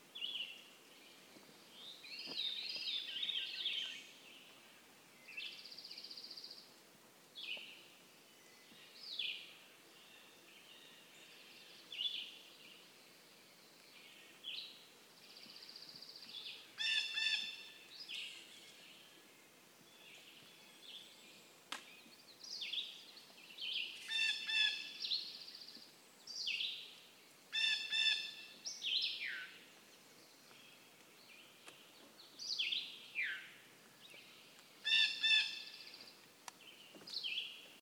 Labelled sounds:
Veery (Catharus fuscescens)
- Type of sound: song